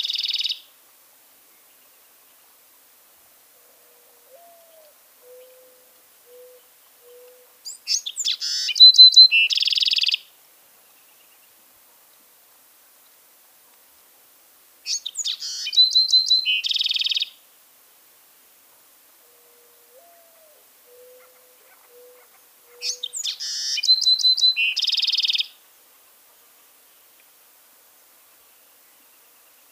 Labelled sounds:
Bewick's Wren (Thryomanes bewickii)